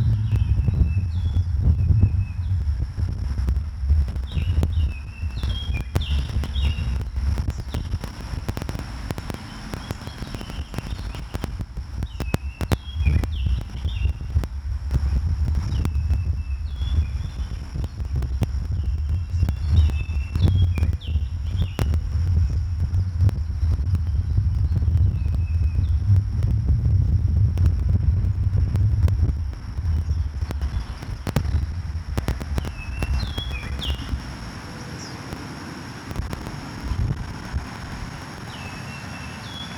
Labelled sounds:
Baltimore Oriole (Icterus galbula)